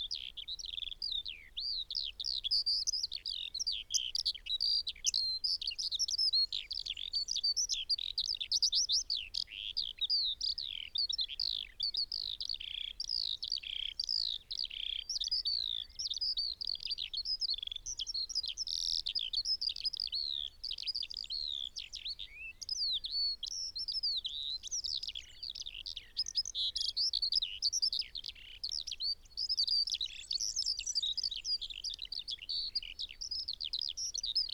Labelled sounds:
Eurasian Skylark (Alauda arvensis)
- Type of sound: song